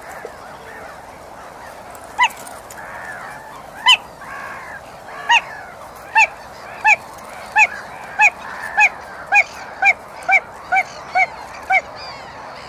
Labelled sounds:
Little Crake (Zapornia parva)
- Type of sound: song